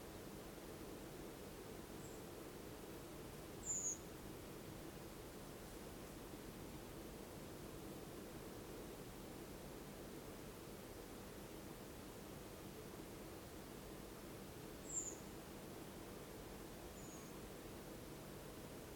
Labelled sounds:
Redwing (Turdus iliacus)
- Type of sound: call, flight call, nocturnal flight call
- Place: Filey, North Yorkshire, England, United Kingdom
- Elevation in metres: 50
- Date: 2024-03-14 22:00